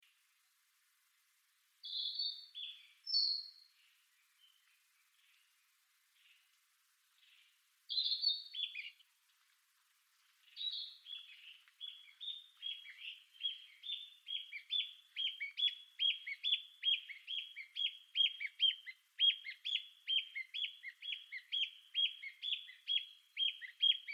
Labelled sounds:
Narcissus Flycatcher (Ficedula narcissina)
- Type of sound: song
- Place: Shanghai Botanical Garden Pinetum (near Shanghai), Shang Hai Shi, China
- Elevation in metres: 10
- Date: 2020-06-27 07:07